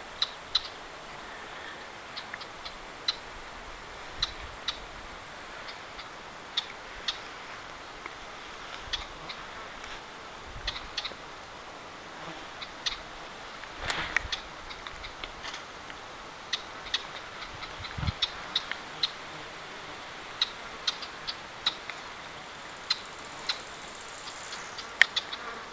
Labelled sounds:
Red-backed Shrike (Lanius collurio)
- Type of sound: Alarm call of male and female